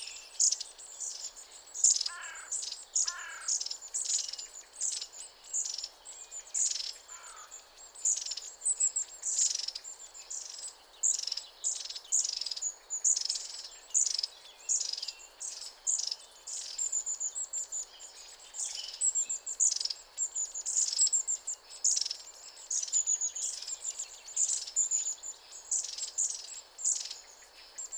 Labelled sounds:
Long-tailed Tit (Aegithalos caudatus)
- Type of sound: call